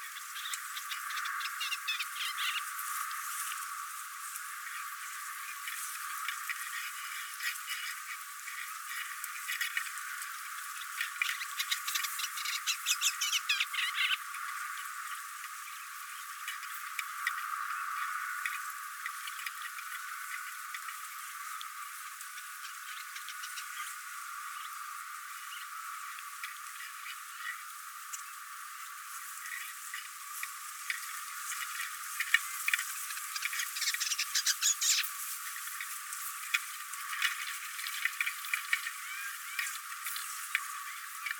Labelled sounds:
Eastern Olivaceous Warbler (Iduna pallida)
- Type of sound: song